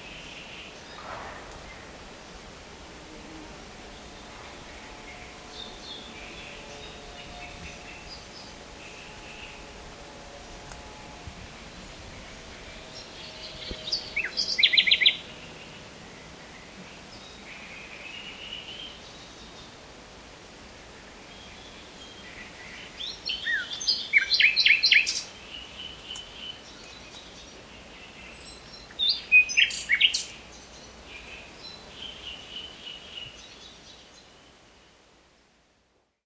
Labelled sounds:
Common Nightingale (Luscinia megarhynchos)
- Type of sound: song